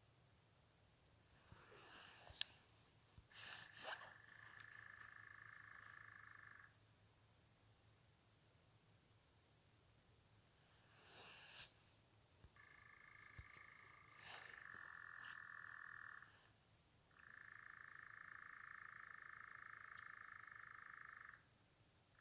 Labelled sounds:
European Nightjar (Caprimulgus europaeus)
- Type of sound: song
- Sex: male
- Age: adult
- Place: Nåttarö, Sweden
- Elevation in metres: 20
- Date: 2020-06-03 00:30